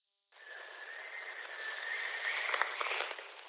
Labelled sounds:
Eurasian Pygmy Owl (Glaucidium passerinum)
- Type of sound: call
- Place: Jägersgrund, Meeder-Ahlstadt, Lkr. Coburg, Oberfranken, Bayern, Germany
- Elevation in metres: 460
- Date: 2015-11-02 17:30
- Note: only had smartphone to record, so quality was really bad although bird called from quite nearby - intelligent noise reduction by audacity + highpass filter 400 Hz roloff 48 db + highpass filter 800 Hz roloff 6 db - bird reacting to my whistles with 3x "scale" - whistles also attracted Tawny Owl circling above my head, so I immediately stopped imitations